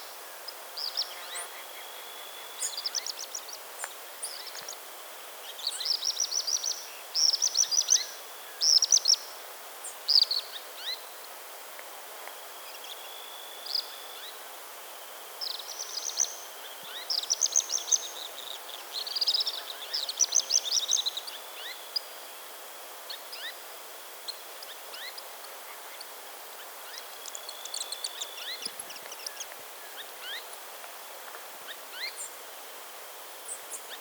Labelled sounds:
Grey-rumped Swift (Chaetura cinereiventris)
- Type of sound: call